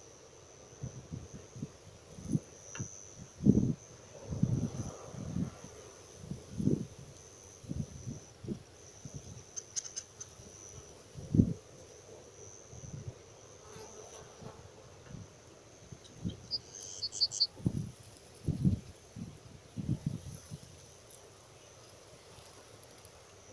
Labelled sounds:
Grass Wren (Cistothorus platensis)
- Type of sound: song